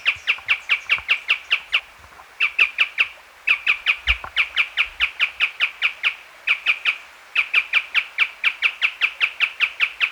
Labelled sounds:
White-crowned Tapaculo (Scytalopus atratus)
- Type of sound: song